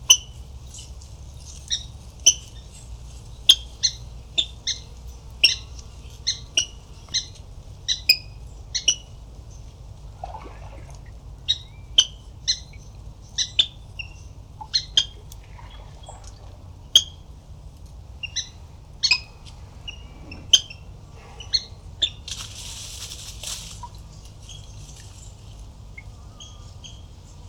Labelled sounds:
Water Rail (Rallus aquaticus)
- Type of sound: call